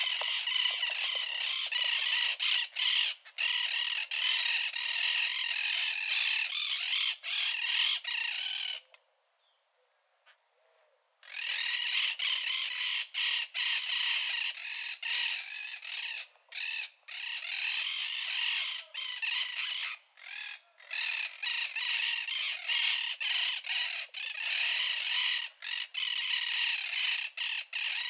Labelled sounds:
Monk Parakeet (Myiopsitta monachus)
- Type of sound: call
- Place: José de la Quintana, Santa María, Córdoba, Argentina
- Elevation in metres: 500
- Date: 2023-07-24 12:00